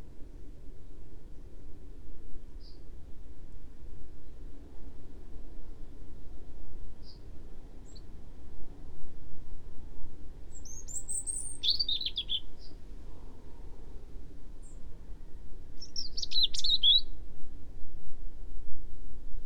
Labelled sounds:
European Robin (Erithacus rubecula)
- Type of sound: song